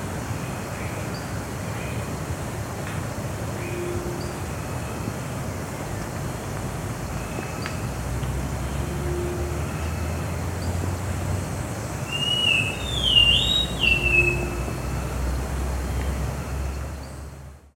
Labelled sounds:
Foothill Schiffornis (Schiffornis aenea)
- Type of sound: song